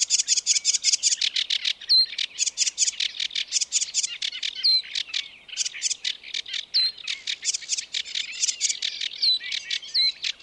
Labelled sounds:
Sedge Warbler (Acrocephalus schoenobaenus)
- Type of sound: song